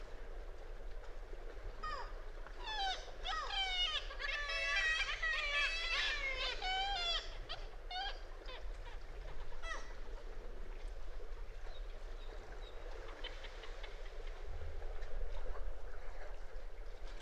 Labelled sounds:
Black-legged Kittiwake (Rissa tridactyla)
- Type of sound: call
- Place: Wicklow, County Wicklow, Ireland
- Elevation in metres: 0
- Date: 2022-05-02 23:20